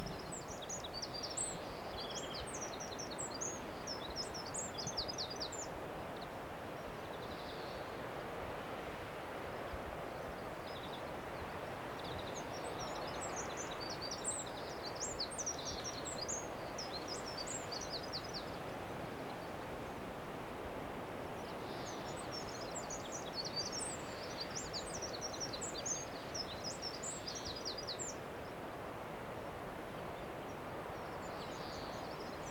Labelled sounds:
Eurasian Wren (Troglodytes troglodytes)
- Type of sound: song
- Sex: male
- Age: adult
- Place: Arrondissement de Quimper (near Fouesnant), Finistère, Bretagne, France
- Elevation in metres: 10
- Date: 2022-02-17 08:55